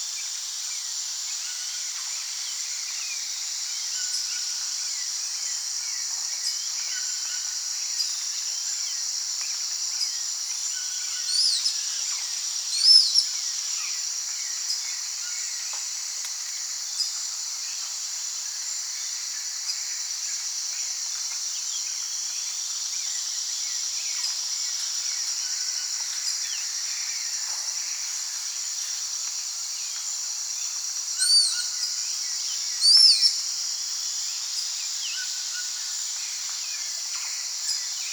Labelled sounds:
Double-toothed Kite (Harpagus bidentatus)
- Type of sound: song